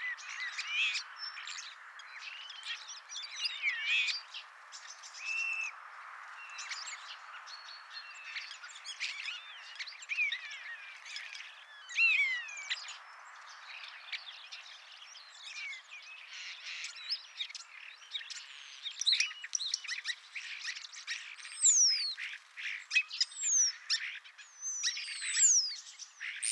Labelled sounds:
Common Starling (Sturnus vulgaris)